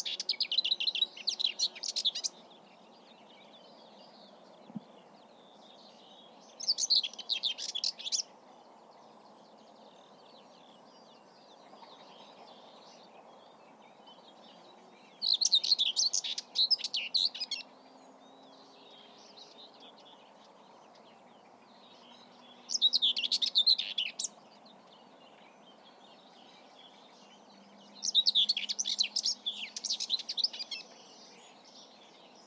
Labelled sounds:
Common Whitethroat (Curruca communis)
- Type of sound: song